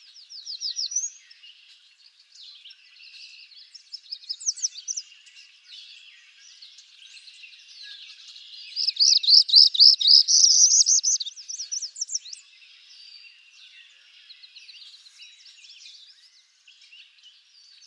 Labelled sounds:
American Redstart (Setophaga ruticilla)
- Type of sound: song